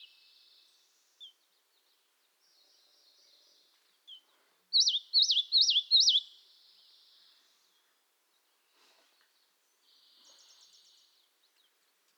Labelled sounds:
Eastern Crowned Warbler (Phylloscopus coronatus)
- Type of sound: song